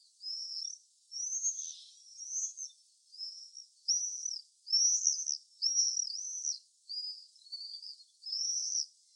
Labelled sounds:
Common Swift (Apus apus)
- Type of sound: flight call
- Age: adult
- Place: Berlin-Kreuzberg, Germany
- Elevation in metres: 40
- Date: 2022-06-03 12:30
- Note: Common swift passing by. Urban enviroment with trees and bushes in the vicinity. Blue sky, 22°C temperature and light wind. Recorded with a small, hidden recorder set to continuous recording. NR, HPF applied